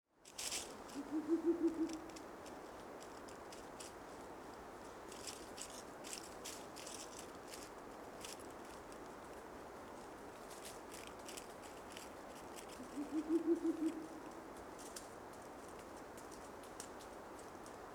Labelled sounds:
Ural Owl (Strix uralensis)
- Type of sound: song
- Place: Krainya Martynka, Irshavs'kyi district, Zakarpattia Oblast, Ukraine
- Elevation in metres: 600
- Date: 2023-05-01 23:55